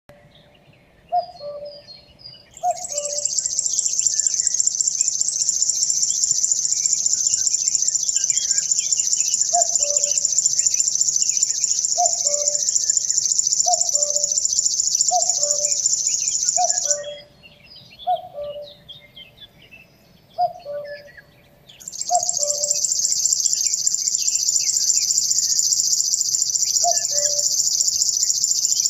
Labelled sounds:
River Warbler (Locustella fluviatilis)
- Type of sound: song
- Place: Dahme-Spreewald (near Heidesee), Brandenburg, Germany
- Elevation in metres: 40
- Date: 2015-06-05 04:25